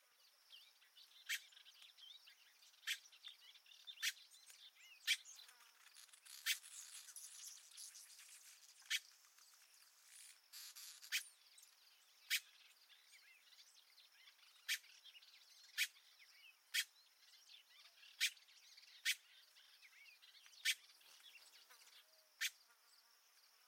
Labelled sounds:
White-billed Buffalo Weaver (Bubalornis albirostris)
- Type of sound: call
- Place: Lac Tanma, Thies, Senegal
- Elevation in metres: 0
- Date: 2016-11-01 11:00
- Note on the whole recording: Single bird calling from top of an acacia bush